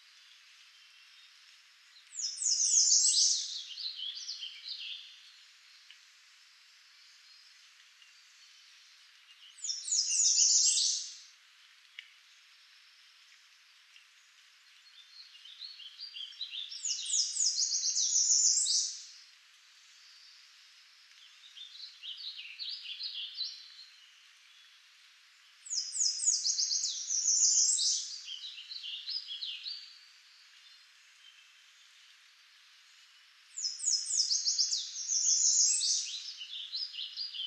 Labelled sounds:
American Redstart (Setophaga ruticilla)
- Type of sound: song